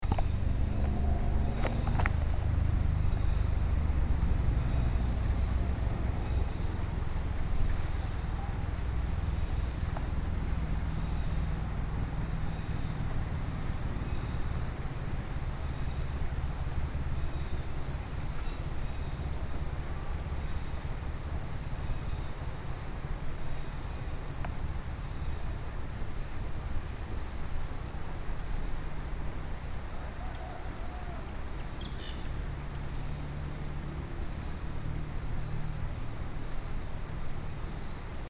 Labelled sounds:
Crimson Sunbird (Aethopyga siparaja)
- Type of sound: song
- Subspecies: flavostriata
- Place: Tapakolintang, Sulawesi (near Kotamobagu/Dumoge Bone), Indonesia
- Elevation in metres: 600
- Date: 2011-08-15 09:35
- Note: ID based on comparison with other recordings & very brief sighting